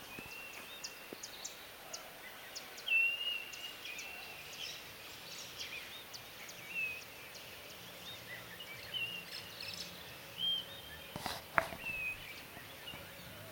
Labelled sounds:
Blue-naped Mousebird (Urocolius macrourus)
- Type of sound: call
- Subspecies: pulcher
- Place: Lake Baringo, Kenya
- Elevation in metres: 970
- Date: 2023-04-09 15:30